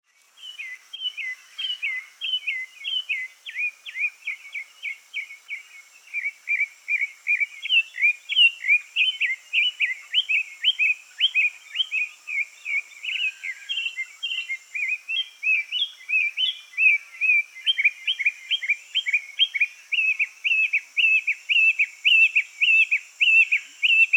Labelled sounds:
African Thrush (Turdus pelios)
- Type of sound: song
- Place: Bigodi Swamp, southeast of Kibale NP, Bunyoro, Uganda
- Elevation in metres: 1200
- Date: 2015-03-04 16:02
- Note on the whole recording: See XC256717. Habitat: secondary evergreen forest, swamp, field